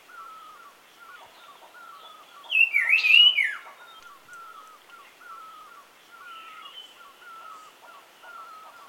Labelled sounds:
Sikkim Wedge-billed Babbler (Stachyris humei)
- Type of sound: song
- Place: Bompu Camp, Eaglenest, Arunachal Pradesh, India
- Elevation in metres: 1900
- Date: 2017-03-05 16:30
- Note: Two birds present in dense vegetation, in bamboo gully right below Bompu Camp